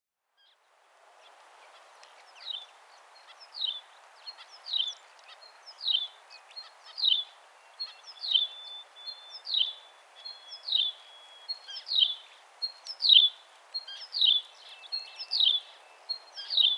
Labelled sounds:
Chirruping Wedgebill (Psophodes cristatus)
- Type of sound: song
- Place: Stud Creek, Sturt National Park, New South Wales, Australia
- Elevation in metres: 120
- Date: 2020-08-28 08:30